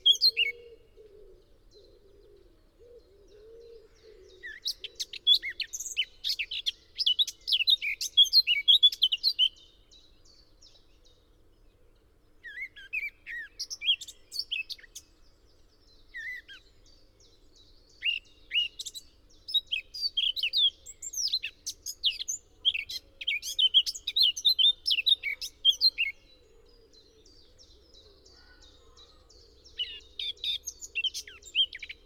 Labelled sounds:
Eurasian Blackcap (Sylvia atricapilla)
- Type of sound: song